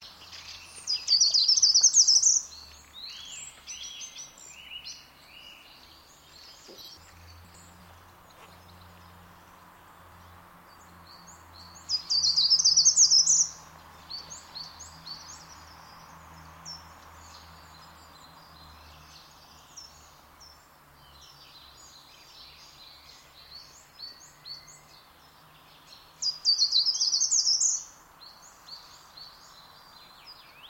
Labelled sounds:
Short-toed Treecreeper (Certhia brachydactyla)
- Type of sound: song
- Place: Forest de Cedres, Morocco
- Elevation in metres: 2000
- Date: 2012-04-27 06:00